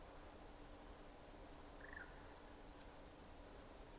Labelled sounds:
Common Moorhen (Gallinula chloropus)
- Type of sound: nocturnal flight call
- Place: Minnertsga, Waadhoeke, Friesland, Netherlands
- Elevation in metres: 0
- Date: 2022-03-21 04:00
- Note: Hi all, Can also be a bird on site and not in flight. Thanks for listening/helping!